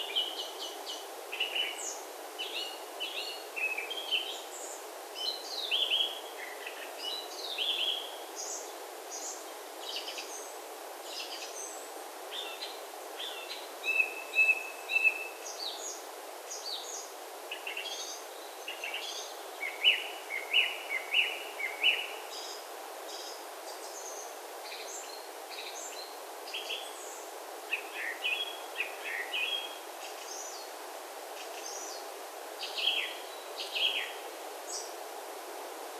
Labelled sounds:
Song Thrush (Turdus philomelos)